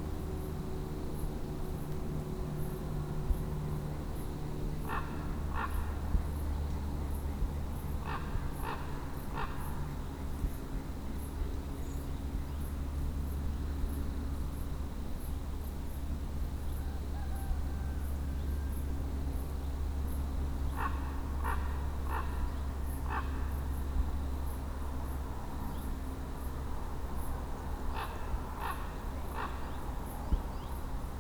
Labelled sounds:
Northern Raven (Corvus corax)
- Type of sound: call